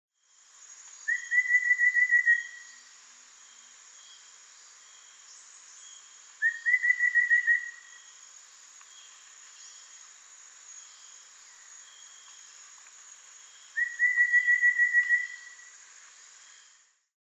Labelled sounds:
Rufous-fronted Babbler (Cyanoderma rufifrons)
- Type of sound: song
- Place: Kawag Danum, Sabah, Borneo, Malaysia
- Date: 2017-02-14 16:30